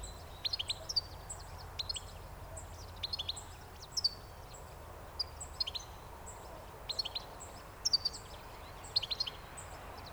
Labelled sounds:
European Goldfinch (Carduelis carduelis)